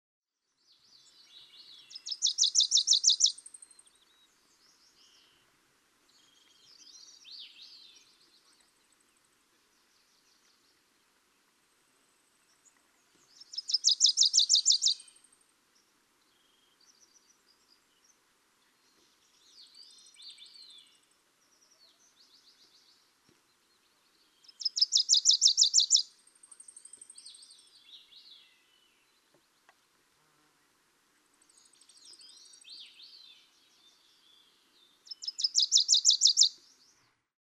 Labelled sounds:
Wilson's Warbler (Cardellina pusilla)
- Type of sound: song
- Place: Denali Highway, Denali Borough, Alaska, United States
- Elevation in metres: 750
- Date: 2016-06-07 10:30